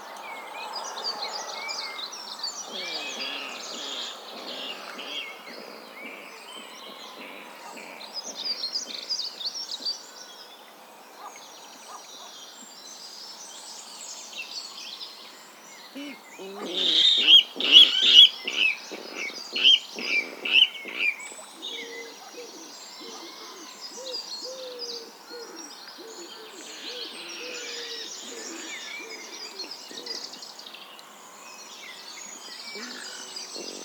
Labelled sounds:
Water Rail (Rallus aquaticus)
- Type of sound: call